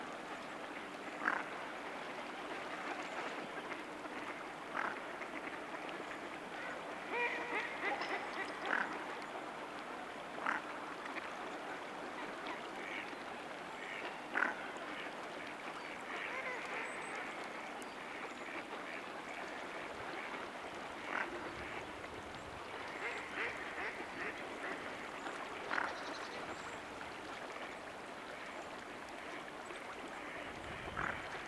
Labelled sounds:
Common Merganser (Mergus merganser)
- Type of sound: call
- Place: Gmina Otmuchów (near Otmuchów), Nysa County, Opole Voivodeship, Poland
- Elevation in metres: 200
- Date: 2022-12-17 13:20